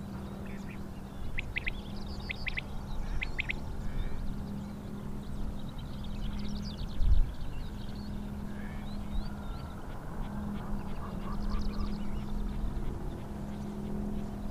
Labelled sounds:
Common Quail (Coturnix coturnix)
- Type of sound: song